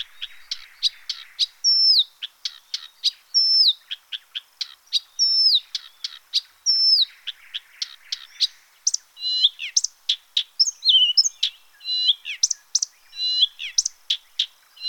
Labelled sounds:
Blyth's Reed Warbler (Acrocephalus dumetorum)